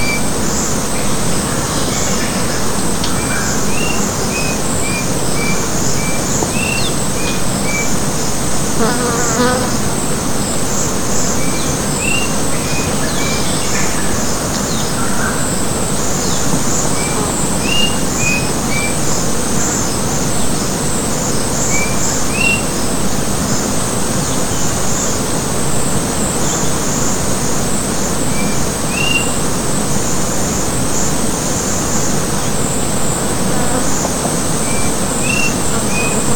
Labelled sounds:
Sumba Flycatcher (Ficedula harterti)
- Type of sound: song